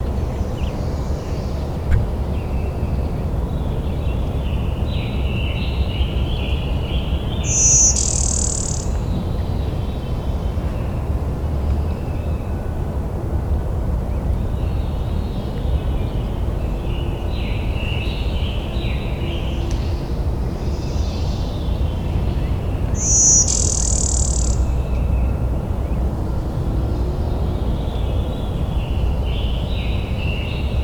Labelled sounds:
Blue-winged Warbler (Vermivora cyanoptera)
- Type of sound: song
- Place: Glenn Rd., United States
- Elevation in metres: 309
- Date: 2011-06-23 09:17